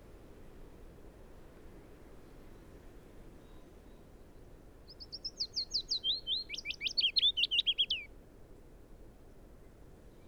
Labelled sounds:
Willow Warbler (Phylloscopus trochilus)
- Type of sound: song